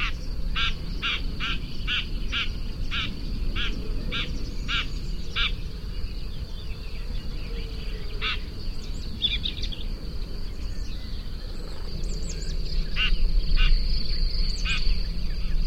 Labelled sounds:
Red-backed Shrike (Lanius collurio)
- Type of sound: call